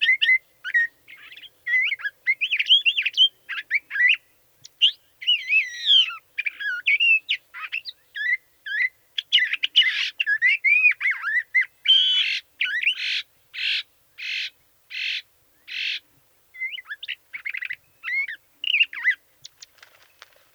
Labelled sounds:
LeConte's Thrasher (Toxostoma lecontei)
- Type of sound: song